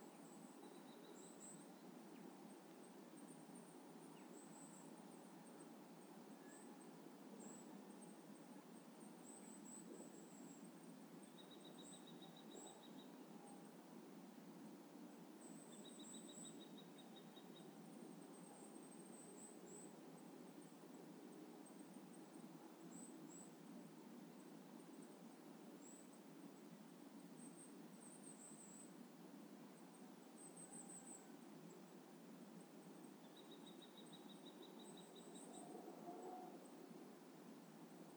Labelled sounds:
Goldcrest (Regulus regulus)
- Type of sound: call